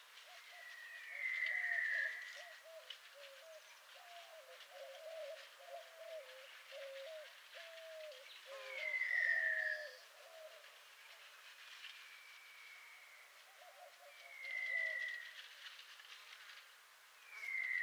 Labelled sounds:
Montezuma Quail (Cyrtonyx montezumae)
- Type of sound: duet